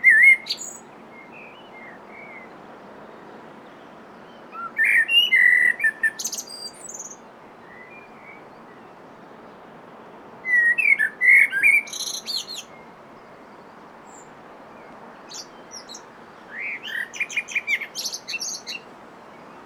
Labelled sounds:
Common Blackbird (Turdus merula)
- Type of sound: song